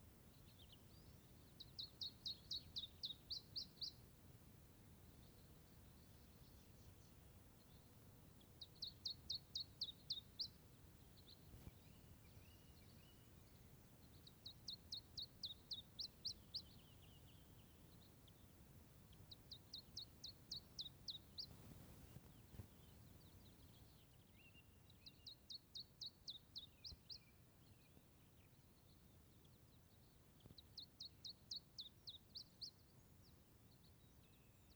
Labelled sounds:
Iberian Chiffchaff (Phylloscopus ibericus)
- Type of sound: song
- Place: Great Britain (near Newburgh), Aberdeenshire, Scotland, United Kingdom
- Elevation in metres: 10
- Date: 2019-05-20 15:00